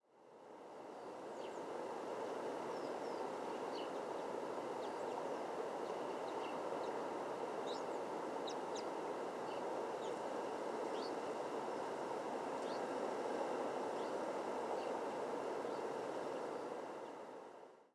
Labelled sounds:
Twite (Linaria flavirostris)
- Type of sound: call, flight call
- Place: Landsort, Nynäshamn Municipality, Stockholms län, Sweden
- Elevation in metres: 10
- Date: 2023-11-05 11:30
- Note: Calls from passage migrant